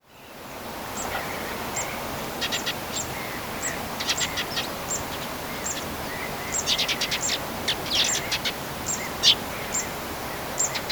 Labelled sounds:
Eurasian Tree Sparrow (Passer montanus)
- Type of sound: call
- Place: Marjal dels Moros (Sagunt), Valencia, Comunidad Valenciana, Spain
- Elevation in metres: 0
- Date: 2020-06-11 07:05